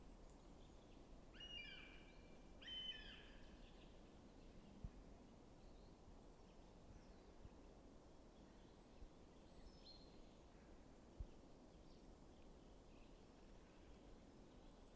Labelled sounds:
Northern Goshawk (Accipiter gentilis)
- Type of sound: call
- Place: Munte, Torrekensstraat Belgium, Belgium
- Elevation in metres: 50
- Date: 2019-02-15 10:30